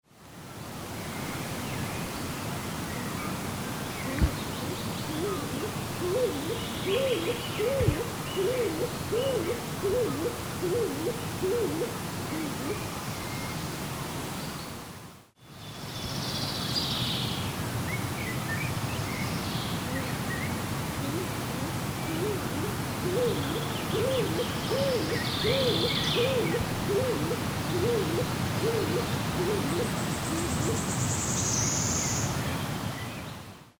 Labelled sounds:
Stock Dove (Columba oenas)
- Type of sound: song
- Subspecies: oenas
- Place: Hallands Väderö, Sweden
- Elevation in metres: 10
- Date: 2011-05-05 11:20
- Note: 2 songs same bird